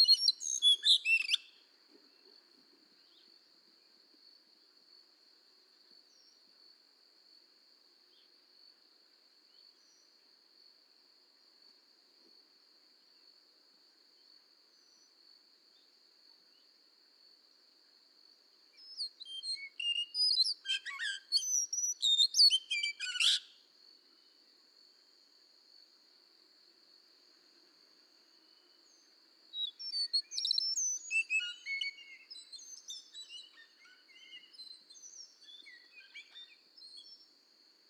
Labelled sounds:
Blue Whistling Thrush (Myophonus caeruleus)